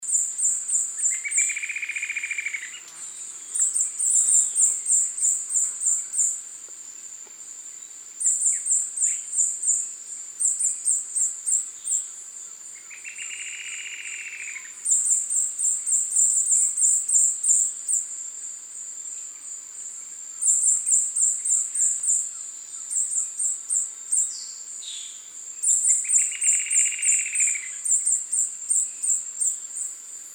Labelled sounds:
Bahia Antwren (Herpsilochmus pileatus)
- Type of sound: song
- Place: RPPN Estação Veracel, Porto Seguro, Bahia, Brazil
- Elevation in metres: 90
- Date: 2001-11-06 08:00